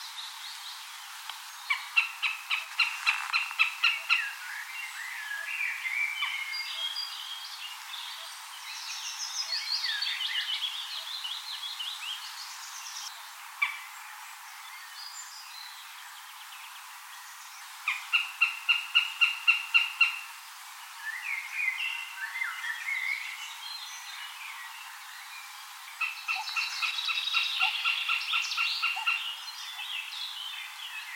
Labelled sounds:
Northern Goshawk (Accipiter gentilis)
- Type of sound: call
- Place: Westbroek, De Bilt, Utrecht, Netherlands
- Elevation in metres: 0
- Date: 2018-05-23 14:18